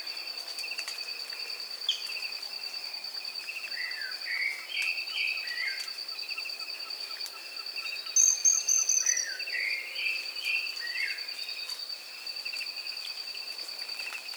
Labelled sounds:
Ochraceous Piculet (Picumnus limae)
- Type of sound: song